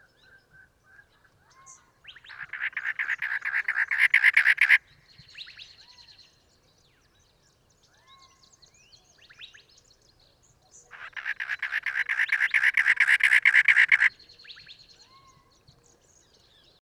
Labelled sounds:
Curve-billed Thrasher (Toxostoma curvirostre)